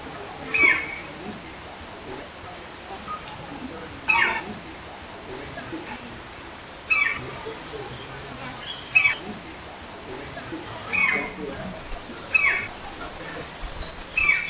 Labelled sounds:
White-bellied Woodpecker (Dryocopus javensis)
- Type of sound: call
- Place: Tmat Boey, Preah Vihear Province, Cambodia
- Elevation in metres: 70
- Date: 2015-02-08 09:00